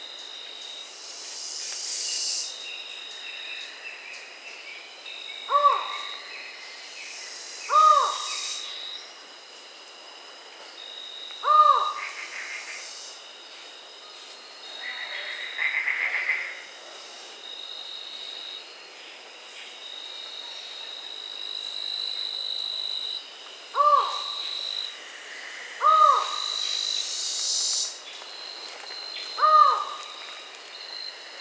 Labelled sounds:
Collared Forest Falcon (Micrastur semitorquatus)
- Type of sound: song
- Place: El Dorado ProAves Reserve, Magdalena, Colombia
- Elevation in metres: 1900
- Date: 2020-01-17 18:30